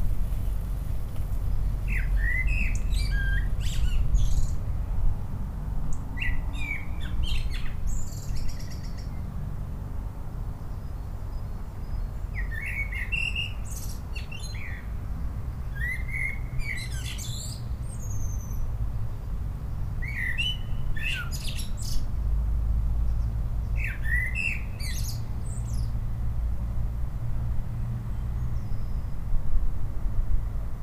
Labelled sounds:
Common Blackbird (Turdus merula)
- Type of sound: song